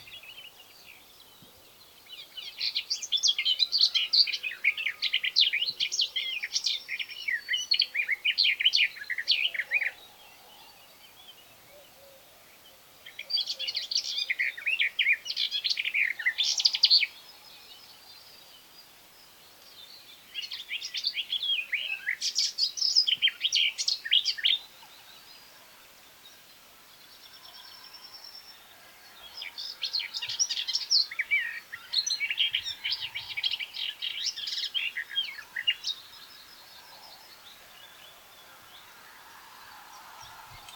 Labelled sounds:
Garden Warbler (Sylvia borin)
- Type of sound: song